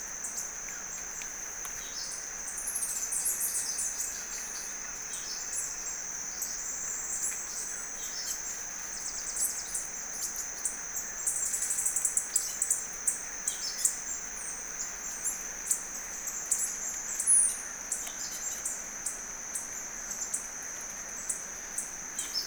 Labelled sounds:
Three-striped Warbler (Basileuterus tristriatus)
- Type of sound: begging call, call
- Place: Vía a las Cascadas, Mindo, Pichincha, Ecuador
- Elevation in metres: 1300
- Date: 2023-11-15 09:53
- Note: family